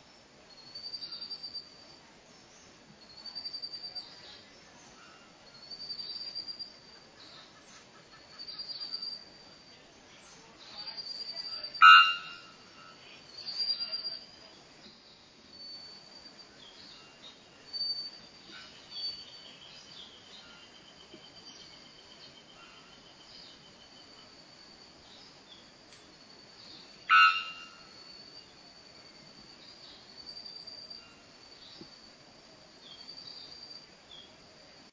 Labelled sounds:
Three-wattled Bellbird (Procnias tricarunculatus)
- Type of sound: song